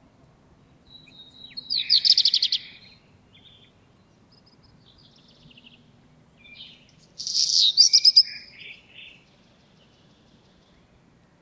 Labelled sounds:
Black Redstart (Phoenicurus ochruros)
- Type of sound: song